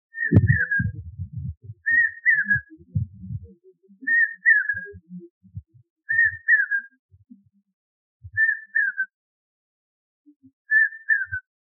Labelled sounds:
Common Hawk-Cuckoo (Hierococcyx varius)
- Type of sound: call
- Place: Bhitarkanika, Kendrapara, Odisha, India
- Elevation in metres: 0
- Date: 2022-04-08 10:59